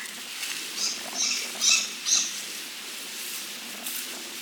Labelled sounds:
Great Grey Owl (Strix nebulosa)
- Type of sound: begging call
- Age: juvenile
- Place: Vyhanaščy, Ivatsevichy District, Brest Region, Belarus
- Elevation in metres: 150
- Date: 2019-05-20 20:45
- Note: juvenile in the nest (female nearby); recording from the reserve (coordinates are not the real location), bad quality